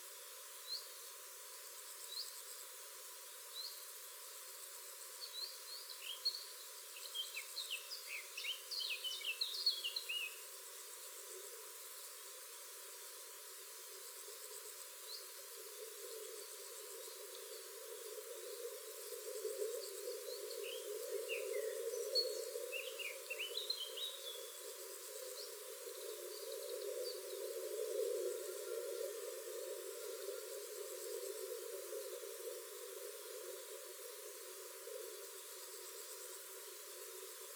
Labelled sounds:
Common Chiffchaff (Phylloscopus collybita)
- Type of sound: song